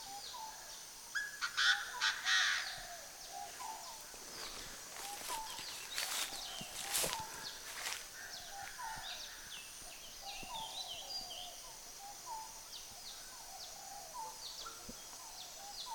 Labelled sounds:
Chinese Francolin (Francolinus pintadeanus)
- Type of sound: call
- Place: Tmatboey Ibis Roosting Aeea, Cambodia
- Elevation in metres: 60
- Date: 2023-12-17 06:30